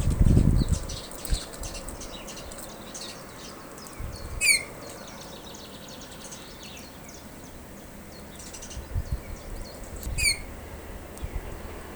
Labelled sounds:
Eurasian Bullfinch (Pyrrhula pyrrhula)
- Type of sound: call